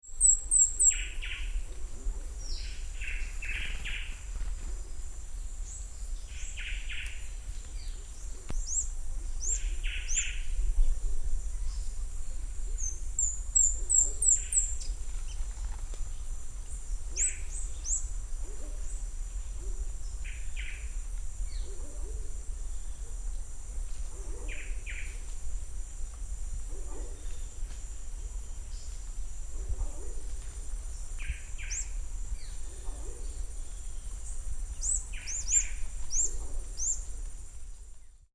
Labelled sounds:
Speckled Spinetail (Cranioleuca gutturata)
- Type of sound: song
- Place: Muyuna Lodge, Loreto, Peru
- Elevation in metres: 200
- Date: 2008-09-29 09:00